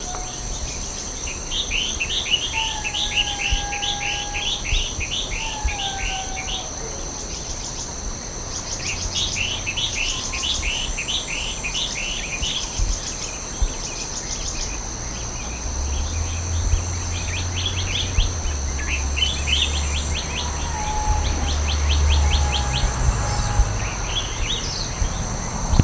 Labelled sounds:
Collared Finchbill (Spizixos semitorques)
- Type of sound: song
- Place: Anmashan km12, Taiwan
- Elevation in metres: 550
- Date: 2023-07-01 06:45